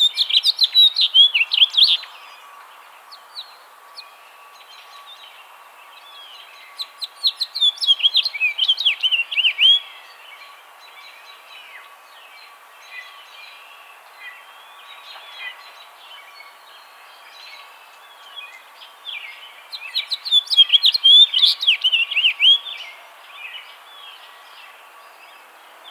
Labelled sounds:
House Finch (Haemorhous mexicanus)
- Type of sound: song